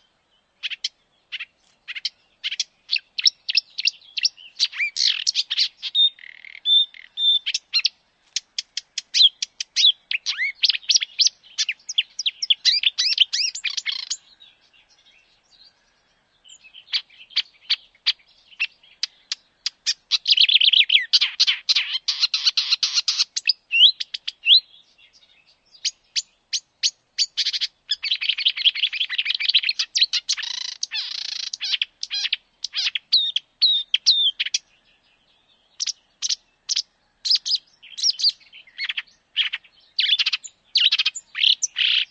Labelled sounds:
Marsh Warbler (Acrocephalus palustris)